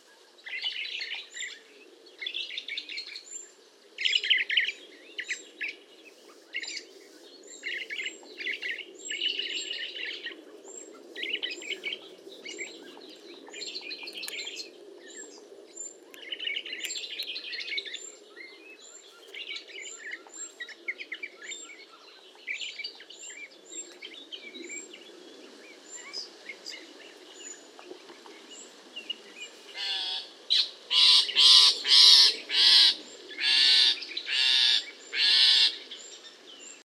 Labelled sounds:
Loggerhead Shrike (Lanius ludovicianus)
- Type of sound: call